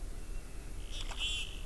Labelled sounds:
Common Goldeneye (Bucephala clangula)
- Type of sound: song
- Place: Wood Buffalo (near Fort McMurray), Division No. 16, Alberta, Canada
- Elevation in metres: 260
- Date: 2019-05-05 22:30
- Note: Hello Can someone help me ID this two notes song? It sounds like a flycatcher mabe an alder flycatcher? Thank you so much in advance for your help!